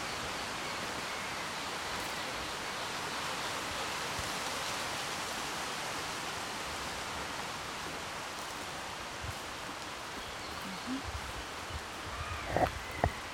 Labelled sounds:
Great Horned Owl (Bubo virginianus)
- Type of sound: song